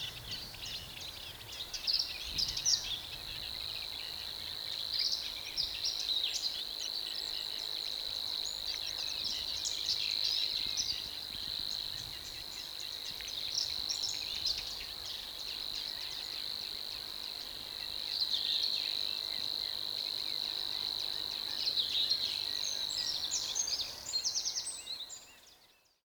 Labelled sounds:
Savi's Warbler (Locustella luscinioides)
- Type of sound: song